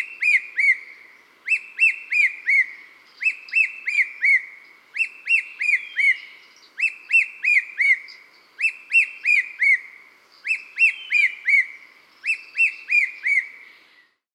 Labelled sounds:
Barred Long-tailed Cuckoo (Cercococcyx montanus)
- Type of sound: song